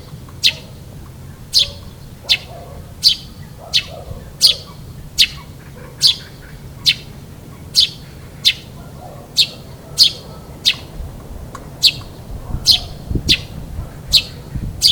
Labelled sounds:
Eurasian Tree Sparrow (Passer montanus)